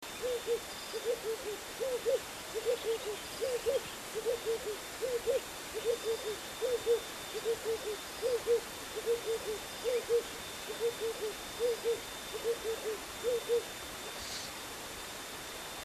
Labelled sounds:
Red-eyed Dove (Streptopelia semitorquata)
- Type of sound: song
- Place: Muska Lodge, Turmi, S. Omo, Ethiopia
- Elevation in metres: 921
- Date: 2010-02-12